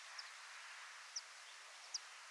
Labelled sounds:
Western Yellow Wagtail (Motacilla flava)
- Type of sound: call, flight call, "tew" calls
- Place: Davron, Yvelines, Île-de-France, France
- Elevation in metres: 110
- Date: 2021-09-03 07:00